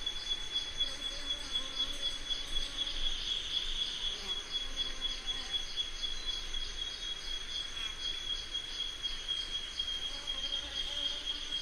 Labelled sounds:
Olive-green Camaroptera (Camaroptera chloronota)